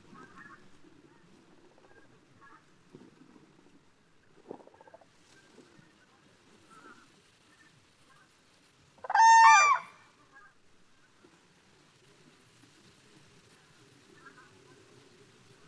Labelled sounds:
Common Crane (Grus grus)